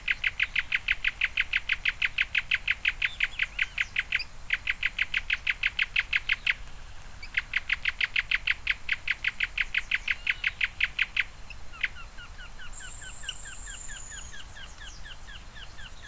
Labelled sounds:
Serra Antwren (Formicivora serrana)
- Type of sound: song